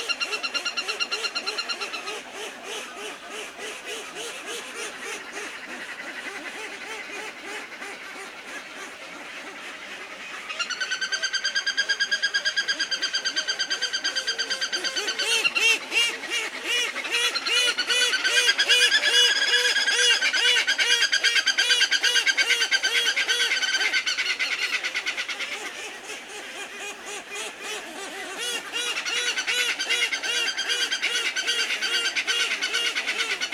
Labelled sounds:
Westland Petrel (Procellaria westlandica)